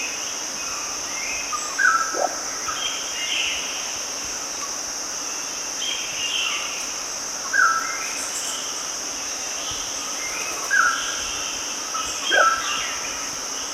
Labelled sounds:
Green Imperial Pigeon (Ducula aenea)
- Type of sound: call